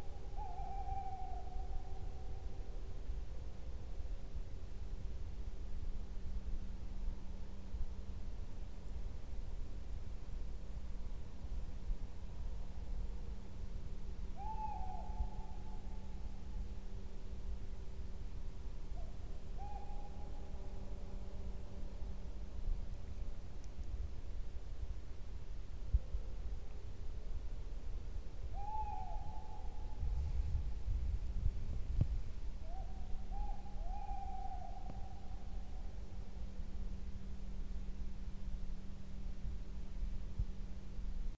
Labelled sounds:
Tawny Owl (Strix aluco)